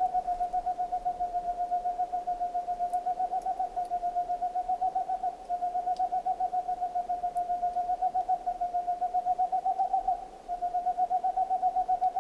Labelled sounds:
Boreal Owl (Aegolius funereus)